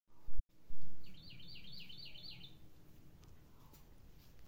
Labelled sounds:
Carolina Wren (Thryothorus ludovicianus)
- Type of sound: song
- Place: Petaquilla, León, Nicaragua
- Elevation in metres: 700
- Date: 2022-05-10 11:30